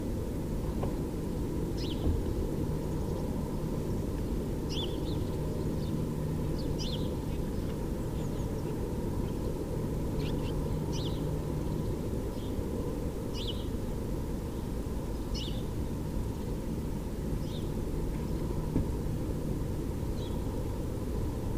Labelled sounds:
House Sparrow (Passer domesticus)
- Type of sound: call
- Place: Roosendaal, Roosendaal, Noord-Brabant, Netherlands
- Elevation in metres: 10
- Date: 2020-09-12 07:48